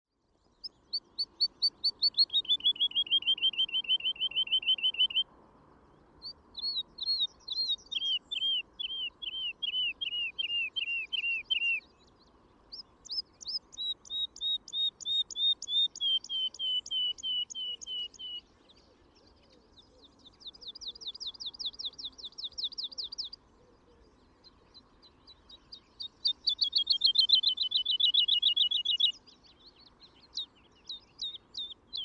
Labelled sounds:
Woodlark (Lullula arborea)
- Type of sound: song
- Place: Ängelholm Municipality, Skåne län, Sweden
- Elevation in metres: 0
- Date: 2020-06-10 06:30